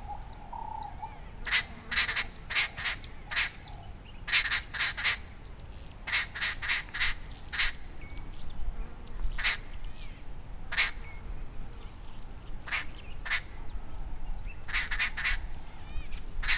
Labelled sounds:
Arrow-marked Babbler (Turdoides jardineii)
- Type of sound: call